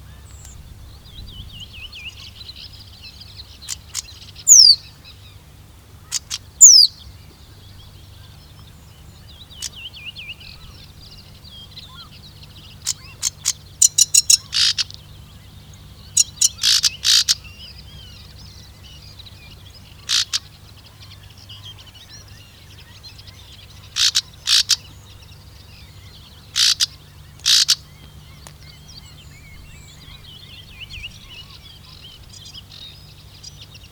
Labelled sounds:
Sedge Warbler (Acrocephalus schoenobaenus)